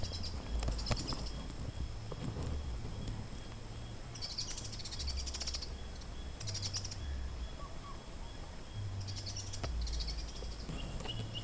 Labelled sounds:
Yellow-legged Flyrobin (Kempiella griseoceps)
- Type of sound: call
- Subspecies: kempi
- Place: Iron Range National Park (near Lockhart), Queensland, Australia
- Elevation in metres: 40
- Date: 2022-05-27 07:00
- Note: Three birds high in the eucalypts